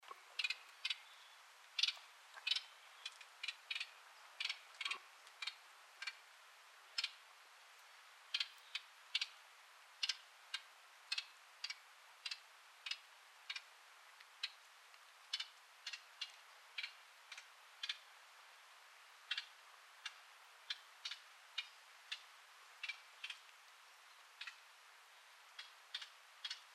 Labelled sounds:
Hooded Oriole (Icterus cucullatus)
- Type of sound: call
- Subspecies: trochiloides
- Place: Rio El Aguajo, near San Antonio de la Sierra, Baja Sur, Mexico
- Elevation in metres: 700
- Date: 2019-02-21 11:41
- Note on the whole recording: adult male calling from the crown of a fan palm